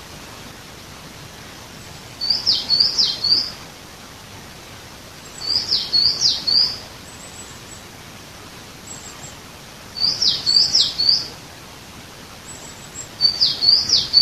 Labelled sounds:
Coal Tit (Periparus ater)
- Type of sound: song